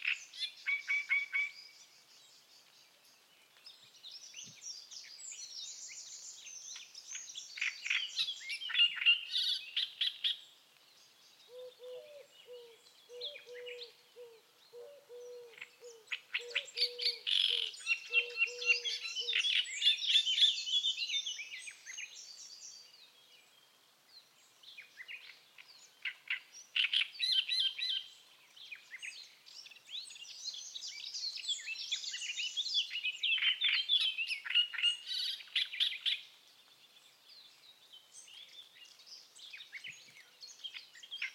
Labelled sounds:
Great Reed Warbler (Acrocephalus arundinaceus)
- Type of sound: song